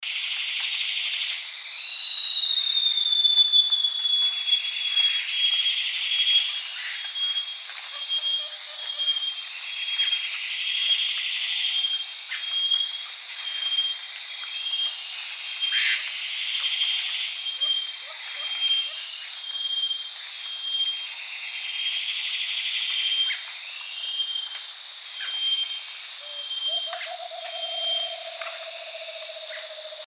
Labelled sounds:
Yellow-breasted Tailorbird (Orthotomus samarensis)
- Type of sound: song
- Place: Trail to plateau, Samar National Park HQ, Eastern Visayas, Philippines
- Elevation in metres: 260
- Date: 2020-02-21 10:41